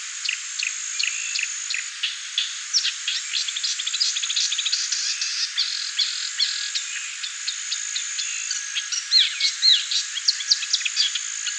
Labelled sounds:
Marsh Warbler (Acrocephalus palustris)